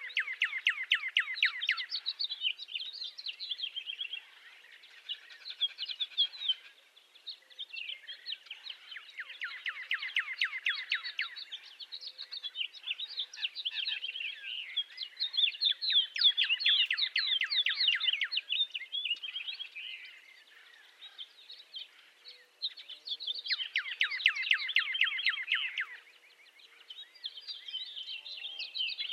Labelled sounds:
Pyrrhuloxia (Cardinalis sinuatus)
- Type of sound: song